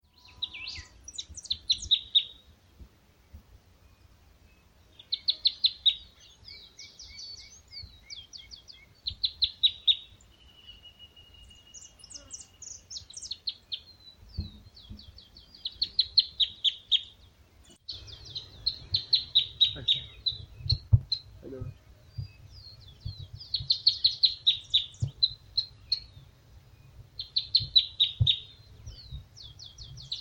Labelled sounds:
Chaco Earthcreeper (Tarphonomus certhioides)
- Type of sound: sicalis flaveola, turdus amaurochalinus, zonotrichia capensis, sex uncert
- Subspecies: certhioides
- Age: adult
- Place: Federal, Entre Ríos, Argentina
- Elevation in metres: 60
- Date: 2019-09-15 10:00